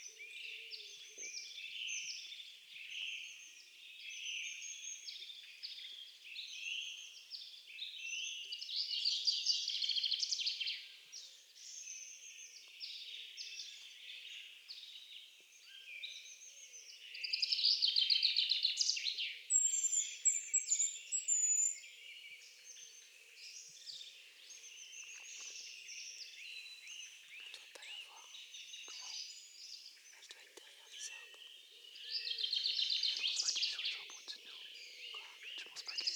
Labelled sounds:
Hazel Grouse (Tetrastes bonasia)
- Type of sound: song